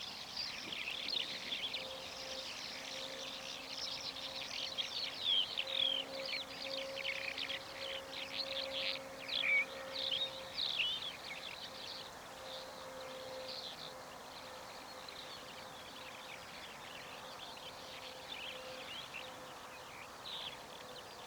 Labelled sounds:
Calandra Lark (Melanocorypha calandra)